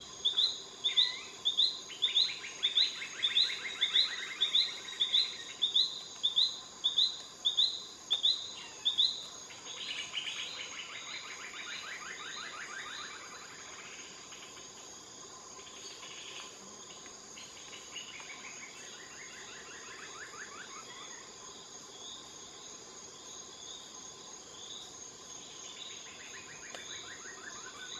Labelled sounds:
Amazonian Barred Woodcreeper (Dendrocolaptes certhia)
- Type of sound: song
- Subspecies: radiolatus
- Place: Caño bajo Aguas Negras, Solano, Caqueta., Colombia
- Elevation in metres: 180
- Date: 2018-04-25 11:00